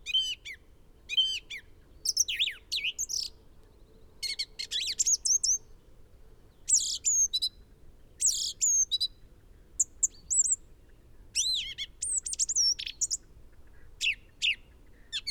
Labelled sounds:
Song Thrush (Turdus philomelos)
- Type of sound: song